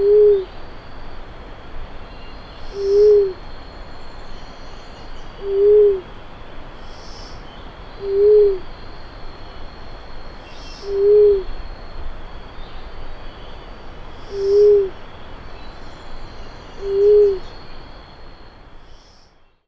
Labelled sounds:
White-throated Quail-Dove (Zentrygon frenata)
- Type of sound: song